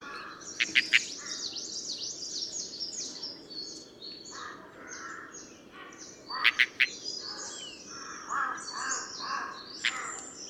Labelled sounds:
Himalayan Bluetail (Tarsiger rufilatus)
- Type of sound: alarm call
- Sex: female
- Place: Tadapani, Nepal
- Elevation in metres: 2600
- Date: 2011-03-27 07:00
- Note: Female -plumaged individual. Perhaps alarmed due to presence of a guy with recording gear